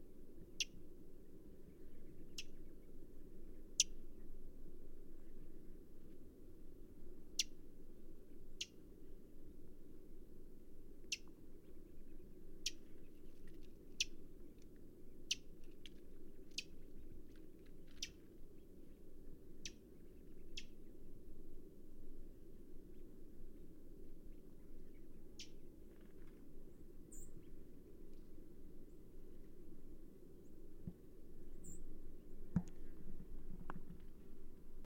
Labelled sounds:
Slate-colored Fox Sparrow (Passerella schistacea)
- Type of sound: call